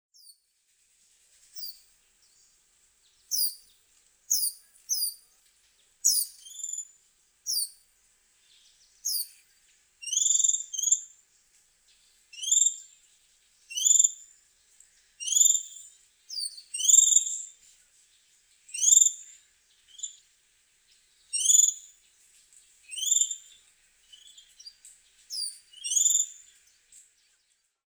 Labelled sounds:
Swinhoe's White-eye (Zosterops simplex)
- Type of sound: call
- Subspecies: simplex
- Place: Tianlin Community, Shanghai, China
- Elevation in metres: 10
- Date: 2022-05-30 10:30
- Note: Galaxy S10+